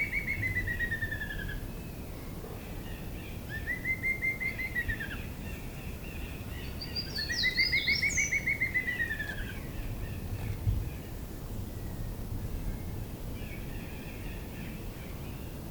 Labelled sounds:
Spot-breasted Antvireo (Dysithamnus stictothorax)
- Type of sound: song